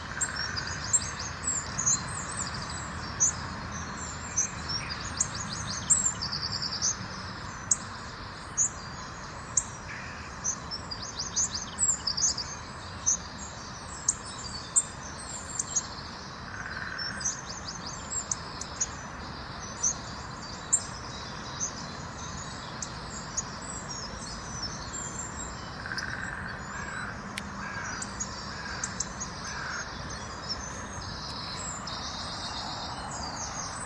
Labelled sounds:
Hawfinch (Coccothraustes coccothraustes)
- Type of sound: call